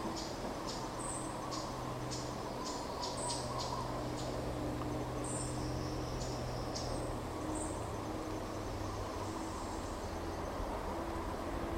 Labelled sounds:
Rodrigues Fody (Foudia flavicans)
- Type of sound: call